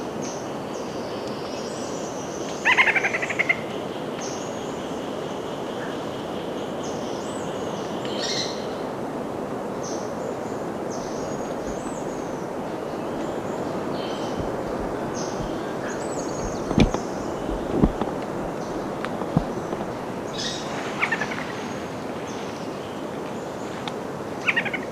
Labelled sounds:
Golden-headed Quetzal (Pharomachrus auriceps)
- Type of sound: call